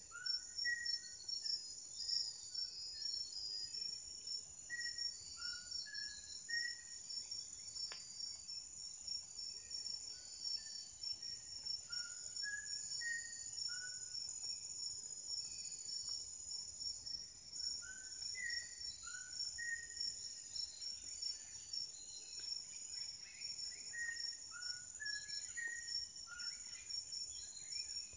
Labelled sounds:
Black-cheeked Ant Tanager (Habia atrimaxillaris)